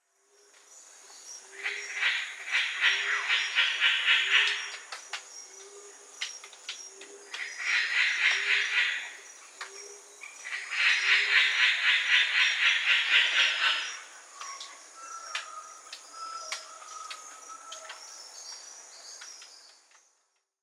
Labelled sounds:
Bornean Black Magpie (Platysmurus aterrimus)
- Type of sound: call
- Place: Lower Kinabatangan River, Sabah, Borneo, Malaysia
- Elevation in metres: 20
- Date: 2015-07-23 17:30